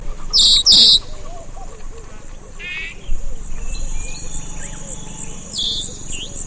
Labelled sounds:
Senegal Parrot (Poicephalus senegalus)
- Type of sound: call, flight call
- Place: Mognoris, Ghana
- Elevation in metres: 120
- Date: 2016-11-19 08:00